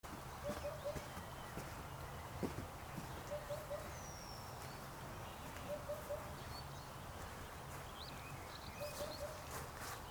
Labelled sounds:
Eurasian Penduline Tit (Remiz pendulinus)
- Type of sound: call
- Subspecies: caspius
- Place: Lerik, Ardabil Province, Azerbaijan
- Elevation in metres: 2200
- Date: 2019-04-09 06:00